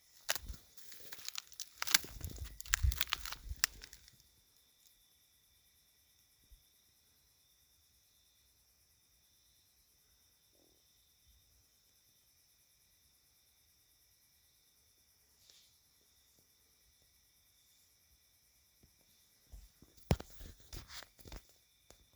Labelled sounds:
Homoeogryllus orientalis